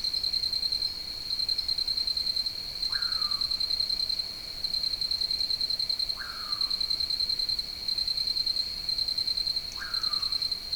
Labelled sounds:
Ocellated Poorwill (Nyctiphrynus ocellatus)
- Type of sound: song